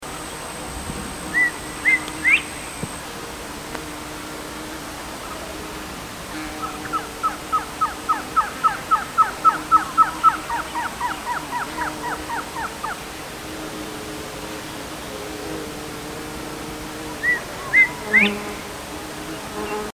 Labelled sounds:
Crested Bobwhite (Colinus cristatus)
- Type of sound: song
- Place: Caracaraí, Roraima, Brazil
- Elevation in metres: 50
- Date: 2018-11-08 07:00